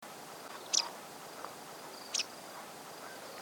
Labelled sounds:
African Pipit (Anthus cinnamomeus)
- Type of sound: call
- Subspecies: rufuloides
- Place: Benfontijn Gamereserve, Lejweleputswa, Free State, South Africa
- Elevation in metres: 1200
- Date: 2013-01-21